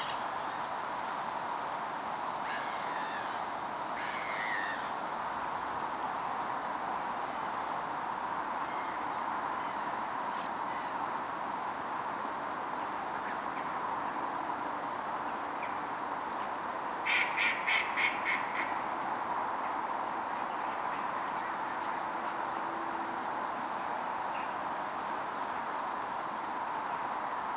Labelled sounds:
Black-headed Gull (Chroicocephalus ridibundus)